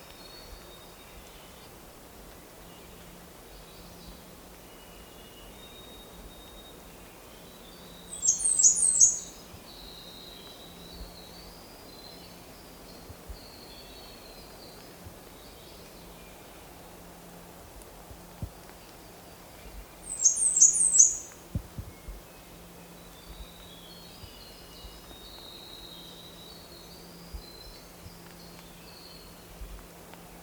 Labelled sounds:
American Redstart (Setophaga ruticilla)
- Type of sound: song